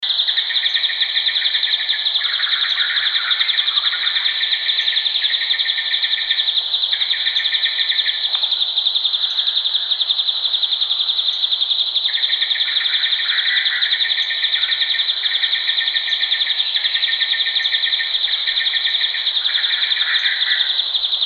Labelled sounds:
Moustached Tinkerbird (Pogoniulus leucomystax)
- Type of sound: song
- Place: Amani Mountain Reserve, Tanga, Tanzania
- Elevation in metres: 1100
- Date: 1999-09-11 08:50
- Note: Kind ID help by James Bradley acknowledged